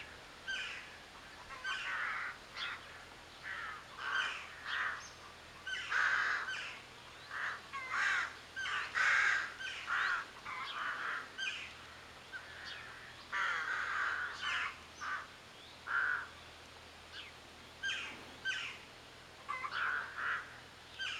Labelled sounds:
Western Jackdaw (Coloeus monedula)
- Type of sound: call